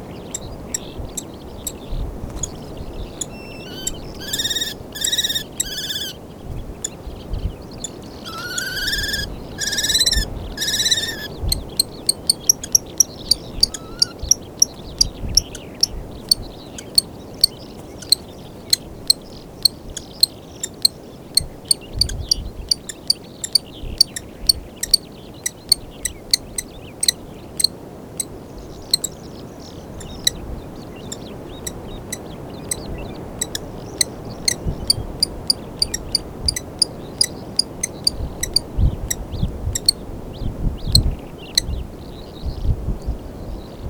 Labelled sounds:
Common Kestrel (Falco tinnunculus)